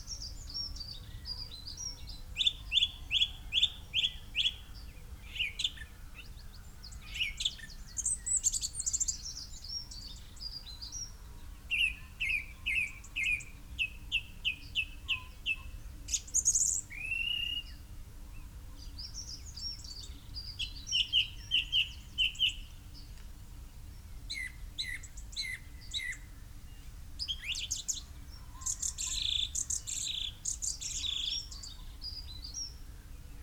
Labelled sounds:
Song Thrush (Turdus philomelos)
- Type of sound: song